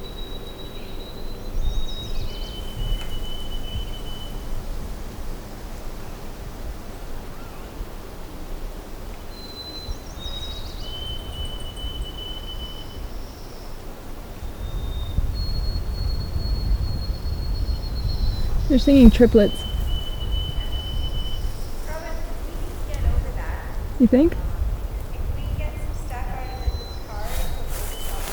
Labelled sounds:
White-throated Sparrow (Zonotrichia albicollis)
- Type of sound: song